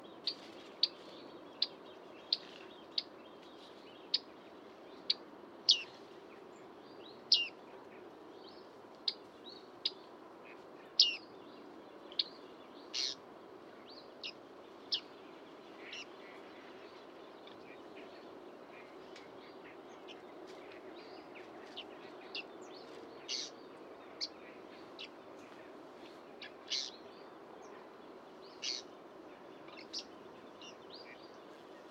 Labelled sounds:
Bearded Reedling (Panurus biarmicus)
- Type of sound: call
- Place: Arrondissement d’Ath (near Bernissart), Hainaut, Wallonia, Belgium
- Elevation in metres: 20
- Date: 2023-09-26 14:00
- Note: Three different calls. Interactions between 3 Panurus biarmicus. Noise of highway in background, HP Filter 1000Hz, -6dB